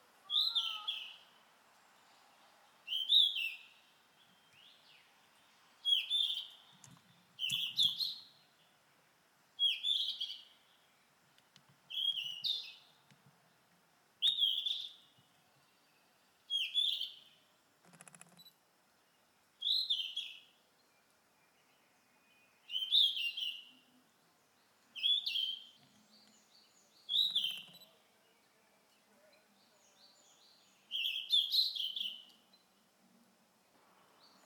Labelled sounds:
Yellow-rumped Flycatcher (Ficedula zanthopygia)
- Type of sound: song